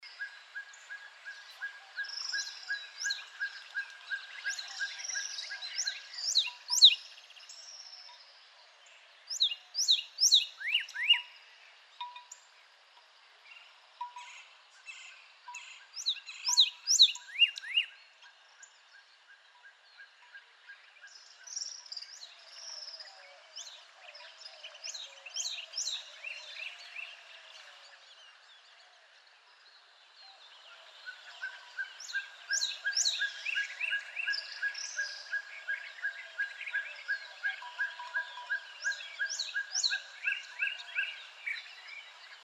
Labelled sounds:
Ferruginous Pygmy Owl (Glaucidium brasilianum)
- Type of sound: song
- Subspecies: cactorum
- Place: Presa Chiculi, Rio Yaqui, Sonora, Mexico
- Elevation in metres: 40
- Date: 2018-05-09 05:59
- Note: from across the river, same bird as in background of prior recordings; two birds?